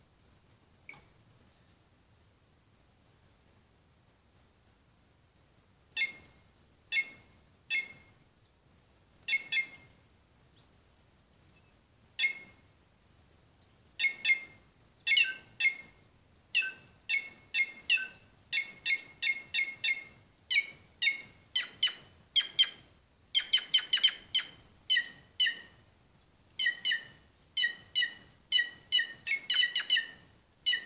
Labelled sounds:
White-naped Jay (Cyanocorax cyanopogon)
- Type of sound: call
- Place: Araripe National Forest, Crato, Ceará State, Brazil
- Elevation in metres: 900
- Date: 2014-08-20 15:30
- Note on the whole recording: Group of eight birds attracted by playack of Glaucidium brasilianum